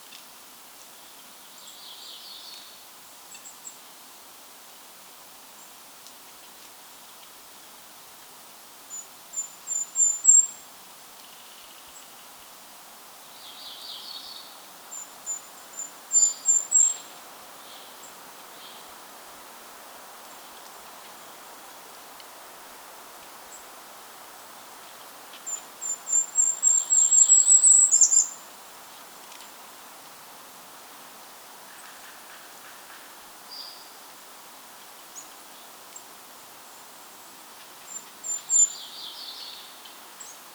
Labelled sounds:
Golden-crowned Kinglet (Regulus satrapa)
- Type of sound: song